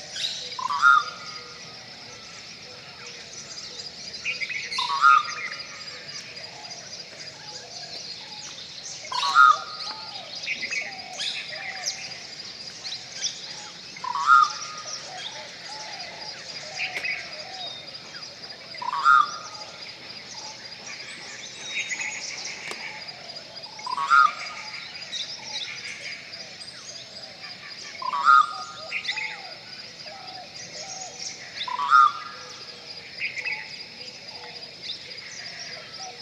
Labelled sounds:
Rufous Treepie (Dendrocitta vagabunda)
- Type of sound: song